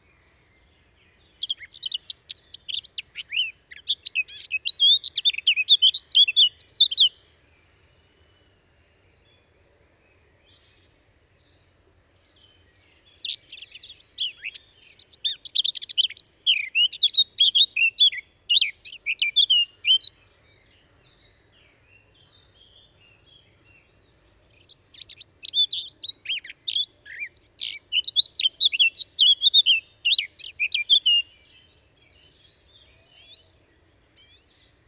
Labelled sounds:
Eurasian Blackcap (Sylvia atricapilla)
- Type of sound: song